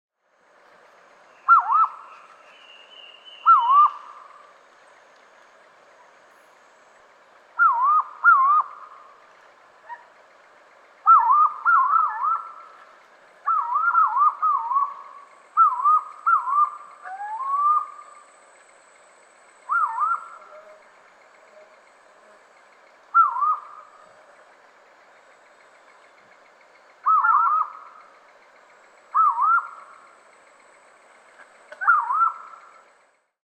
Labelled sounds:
Purple-throated Fruitcrow (Querula purpurata)
- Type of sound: song
- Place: Mozeskreek area, W Suriname, Suriname
- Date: 2014-03-13 11:00